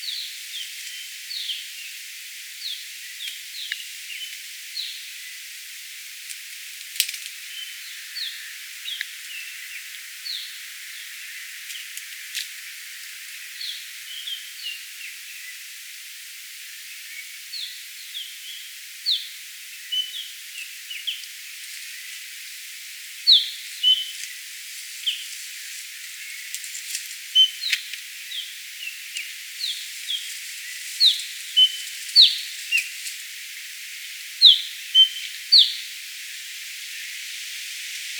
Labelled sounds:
Scarlet-chested Sunbird (Chalcomitra senegalensis)
- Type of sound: song
- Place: Unguja Ukuu (western part of Jozani NP_rarely visited_includes birds from just outside the forest), Tanzania
- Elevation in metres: 35
- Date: 2021-01-22 17:22